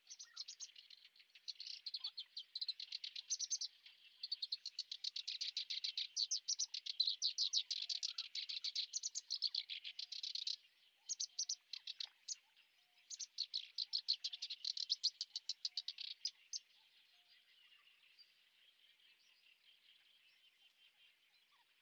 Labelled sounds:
Black-browed Reed Warbler (Acrocephalus bistrigiceps)
- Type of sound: song